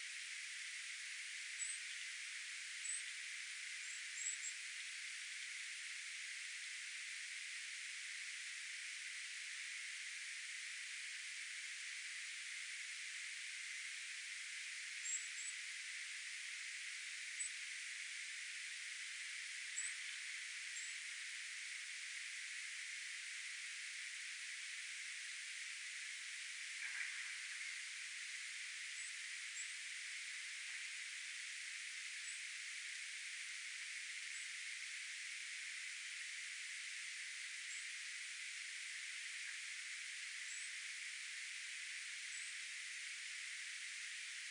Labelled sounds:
European Crested Tit (Lophophanes cristatus)
- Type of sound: call